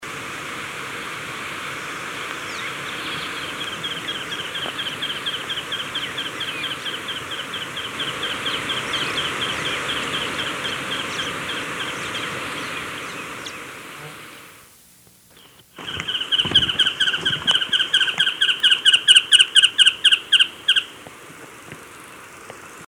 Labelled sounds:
Chusquea Tapaculo (Scytalopus parkeri)
- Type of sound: song
- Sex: male
- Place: Zamora-Chinchipe: Quebrada Calderón, upper Río Isimanchi, Cordillera Las Lagunillas, Ecuador
- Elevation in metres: 3020
- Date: 1992-11-12 17:56
- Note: Collected (MECN 6611). Tape ref. LXIA 533-536, -537